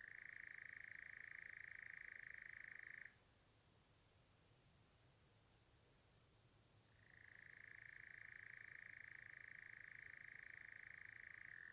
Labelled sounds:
European Nightjar (Caprimulgus europaeus)
- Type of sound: song